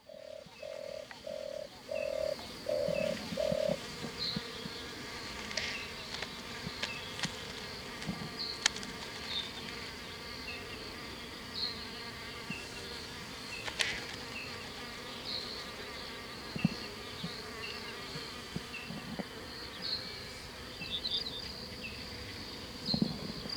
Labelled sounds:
European Turtle Dove (Streptopelia turtur)
- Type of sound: alarm call, call, excitement calls, flight call, mating calls, song, wingbeats
- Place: Puimoisson, Alpes-de-Haute-Provence, Provence-Alpes-Côte d'Azur, France
- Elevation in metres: 650
- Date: 2018-06-17 06:30